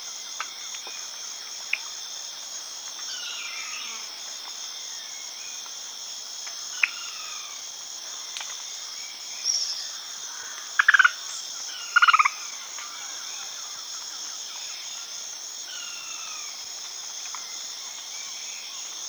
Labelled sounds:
Rusty-fronted Tody-Flycatcher (Poecilotriccus latirostris)